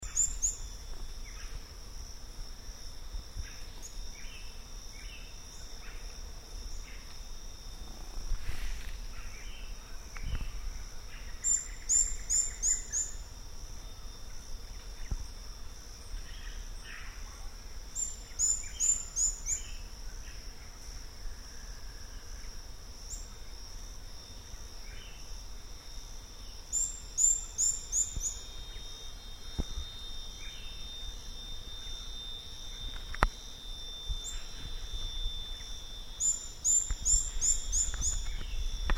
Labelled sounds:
Rusty-necked Piculet (Picumnus fuscus)
- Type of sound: song
- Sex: female
- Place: Corumbiara State Park, Pimenteiras do Oeste, State of Rondônia, Brazil
- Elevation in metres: 160
- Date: 2018-09-14 08:30
- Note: One pair detected high in the canopy of seasonally flooded forest (dry at the time) from the male's drumming. Responded to play-back of Picumnus exilis, the female coming low and singing while the male stayed high drumming